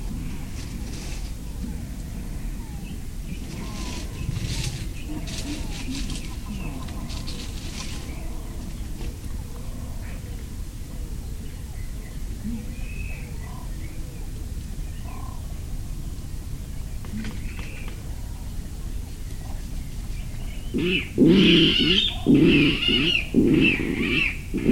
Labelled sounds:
Water Rail (Rallus aquaticus)
- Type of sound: call